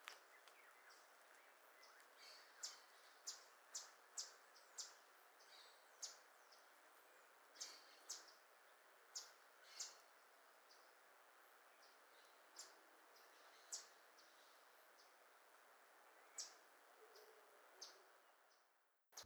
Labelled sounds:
American Yellow Warbler (Setophaga aestiva)
- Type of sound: call